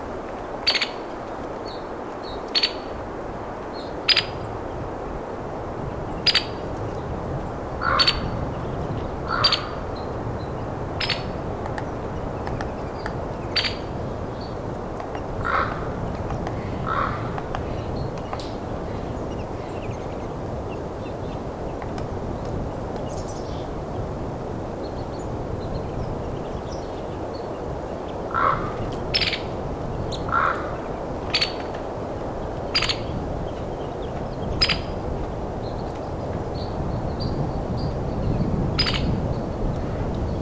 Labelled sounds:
White-headed Woodpecker (Leuconotopicus albolarvatus)
- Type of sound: call
- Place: Frazier Mountain Spring, Ventura County, California, United States
- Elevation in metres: 2400
- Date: 2018-09-23 10:31
- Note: Recorded in moderately windy conditions, at a range of about 7 meters, in open Jeffrey pine forest. Equipment: Sony PCM-M10 recorder and a Sennheiser ME67 microphone. Edits to the file: trimmed and normalized to -3 dB, which increased the volume slightly